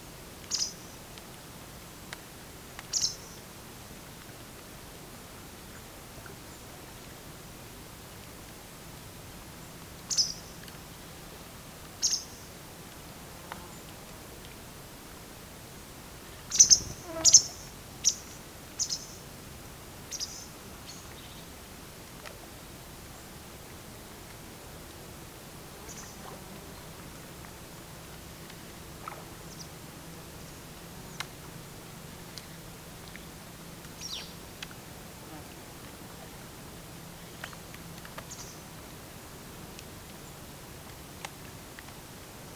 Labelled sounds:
White Wagtail (Motacilla alba)